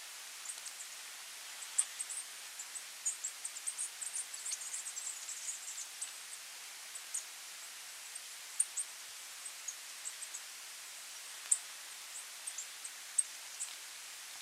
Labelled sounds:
White-browed Conebill (Conirostrum ferrugineiventre)